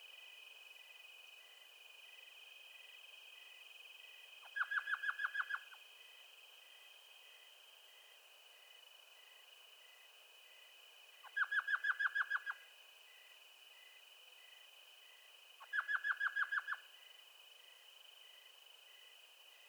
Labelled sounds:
Elf Owl (Micrathene whitneyi)
- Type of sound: song